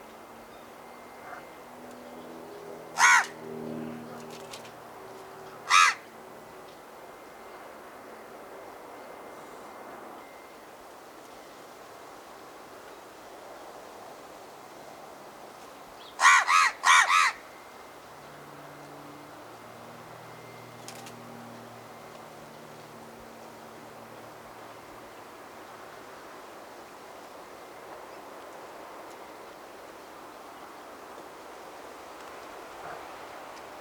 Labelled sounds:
House Crow (Corvus splendens)
- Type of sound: call
- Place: HaArava Region (near Eilat), Be'er Sheva, South District, Israel
- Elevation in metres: 10
- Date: 2016-04-15 15:26